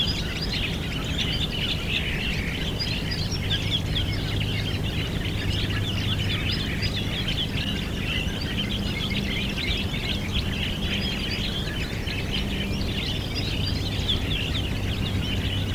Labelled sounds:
Parrot Crossbill (Loxia pytyopsittacus)
- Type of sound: song